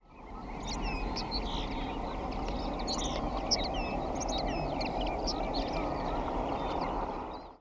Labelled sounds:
European Serin (Serinus serinus)
- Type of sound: call
- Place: Ottenby, Öland, Sweden
- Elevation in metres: 0
- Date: 2023-04-10 10:00